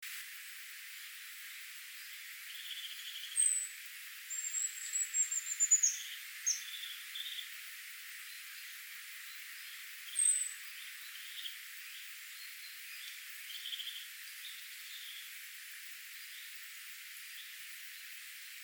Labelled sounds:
European Robin (Erithacus rubecula)
- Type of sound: alarm call, call
- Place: Augsburg, Siebentischwald, east of past Behringer Hof, Germany
- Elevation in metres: 500
- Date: 2017-08-14 16:30
- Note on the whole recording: "alarm call & 'ticking' call" -- in mixed forest -- sound was trapped (!) ..habi:'TANE.a-TÜ-REWE' ---- this is a 4 days lasting try to record birds in moult -...i fastened my recorder on a little tree, in a seldom of humans entered place in mixed forest -- ...sorry for the 'not so nice' acustis-noise-polution: this is a waterfall of river Lech -- ( ...and cars and train of some km's away routs)